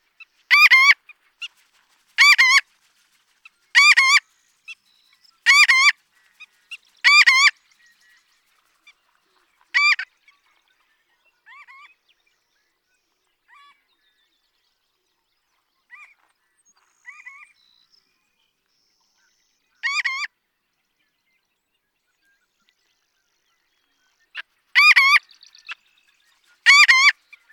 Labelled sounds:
Marbled Godwit (Limosa fedoa)
- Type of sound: call